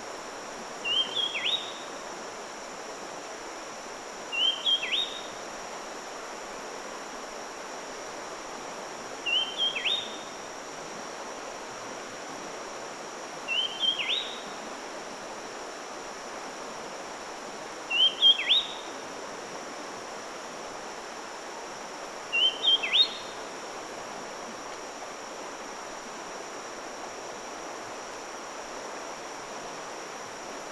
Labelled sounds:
White-chested Babbler (Pellorneum rostratum)
- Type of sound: song